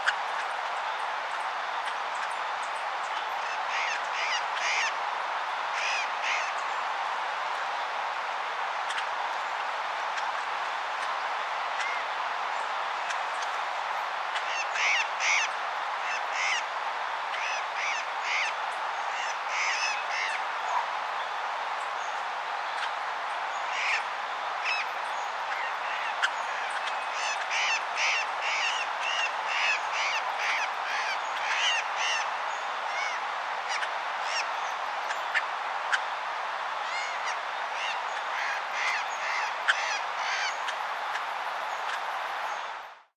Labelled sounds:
Blue-headed Macaw (Primolius couloni)
- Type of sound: call